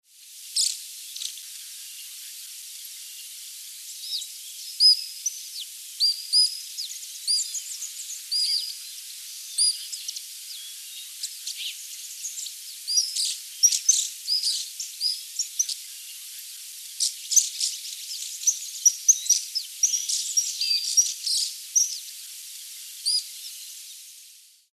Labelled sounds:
Giant Hummingbird (Patagona gigas)
- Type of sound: song
- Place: Putre, I Region, Chile
- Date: 1999-11-04